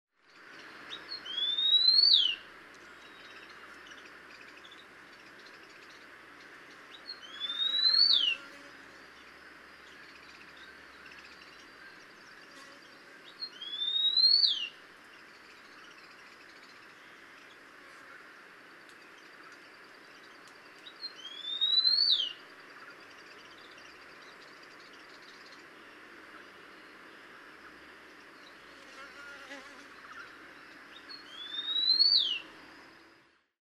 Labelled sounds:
Sunda Bush Warbler (Horornis vulcanius)
- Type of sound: song
- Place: Mount Kinabalu lower slopes, Sabah, Borneo, Malaysia
- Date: 2017-02-04 10:00